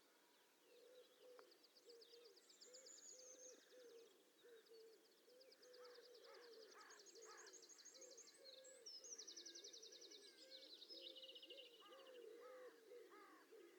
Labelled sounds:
Northern Raven (Corvus corax)
- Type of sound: call